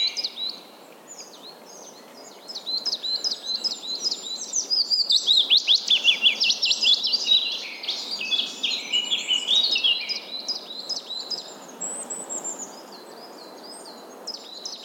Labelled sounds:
Willow Warbler (Phylloscopus trochilus)
- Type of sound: song